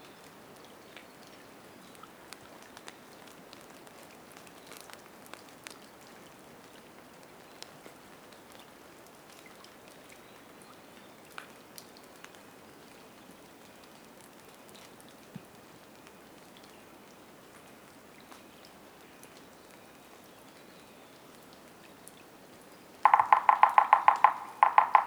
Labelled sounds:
Yellow-bellied Sapsucker (Sphyrapicus varius)
- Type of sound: drumming